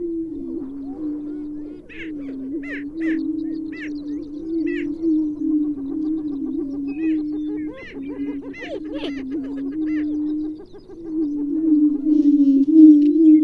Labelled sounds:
Greater Prairie Chicken (Tympanuchus cupido)
- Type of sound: lekking